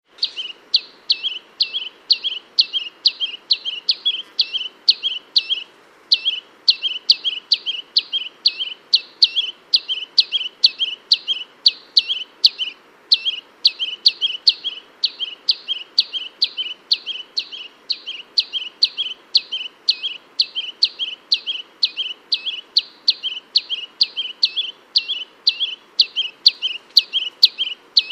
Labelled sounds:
New Caledonian Myzomela (Myzomela caledonica)
- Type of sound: song
- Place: Parc Provincial de La Riviere bleue, New Caledonia, France
- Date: 2009-07-01